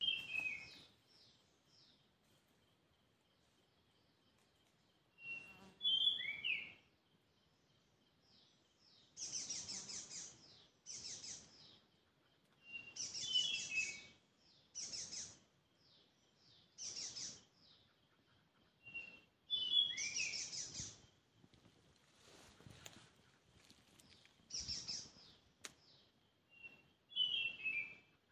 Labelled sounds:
Olive-flanked Ground Robin (Cossypha anomala)
- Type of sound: song
- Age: adult
- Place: Ukaguru Mts, North mamiwa forest, Tanzania
- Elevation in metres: 1000
- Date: 2023-04-12 16:22